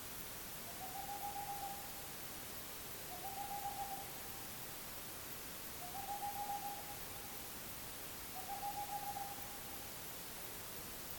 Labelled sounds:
Boreal Owl (Aegolius funereus)